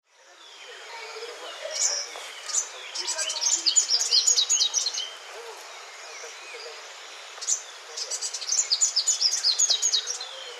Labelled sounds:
Olive-bellied Sunbird (Cinnyris chloropygius)
- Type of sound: song
- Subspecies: orphogaster
- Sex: male
- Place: Gwassi Hills (western foothills), Nyanza, Kenya
- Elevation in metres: 1100
- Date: 2015-10-31 15:00
- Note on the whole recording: Male responding strongly to playback of song from Uganda. Female building nest close by. Humid lakeshore woodland at Nyangwethe in the western foothills